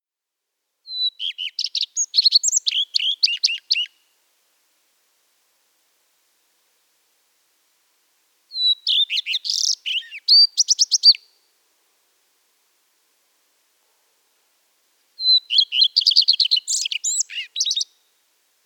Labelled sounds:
Common Redstart (Phoenicurus phoenicurus)
- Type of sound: song
- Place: Järpen, Åre Municipality, Jämtlands län, Sweden
- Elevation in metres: 320
- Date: 2015-05-17 10:00